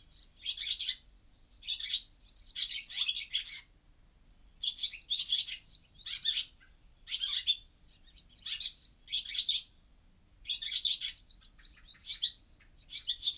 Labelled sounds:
Barn Swallow (Hirundo rustica)
- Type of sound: song